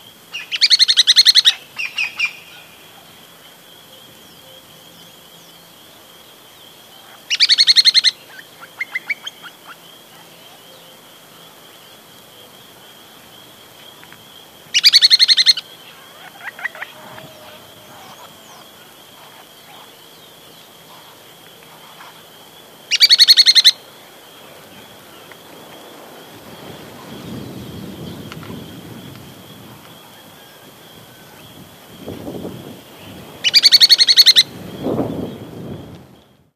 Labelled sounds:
Checkered Woodpecker (Veniliornis mixtus)
- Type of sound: song